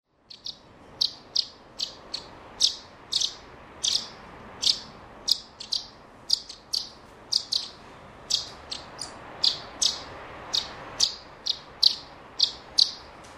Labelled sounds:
Eurasian Crag Martin (Ptyonoprogne rupestris)
- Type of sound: begging call
- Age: juvenile
- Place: Marone, Provincia di Brescia, Lombardia, Italy
- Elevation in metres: 200
- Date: 2018-06-15 06:15
- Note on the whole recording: Three juvenile on the nest